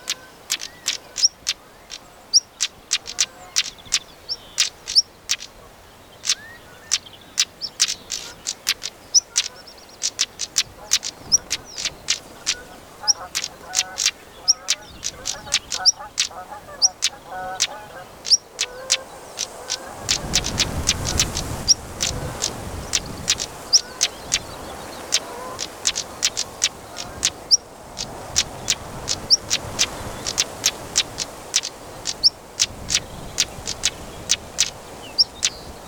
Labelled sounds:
European Stonechat (Saxicola rubicola)